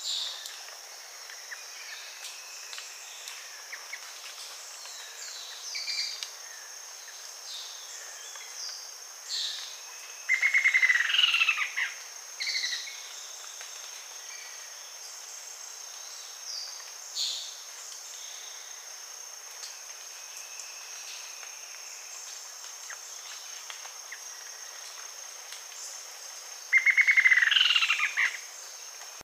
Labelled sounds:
Rusty-winged Antwren (Herpsilochmus frater)
- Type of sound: song